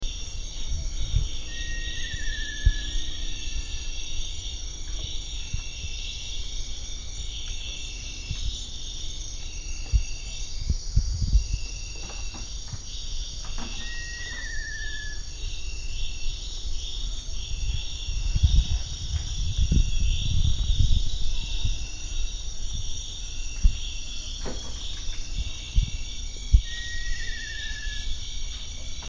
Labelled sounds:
Little Tinamou (Crypturellus soui)
- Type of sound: song?
- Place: Morro de Calzada, San Martin, Peru
- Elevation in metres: 1000
- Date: 2006-09-27 20:30